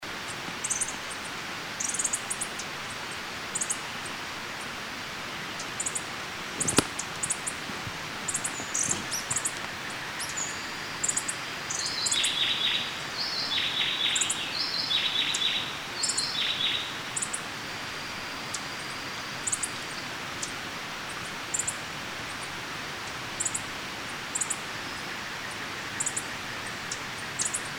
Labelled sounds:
Ashy-throated Bush Tanager (Chlorospingus canigularis)
- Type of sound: call
- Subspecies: paulus
- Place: El Oro: Reserva Buenaventura 9 km WNW Piñas, Ecuador
- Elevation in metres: 750
- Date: 2010-08-04 11:00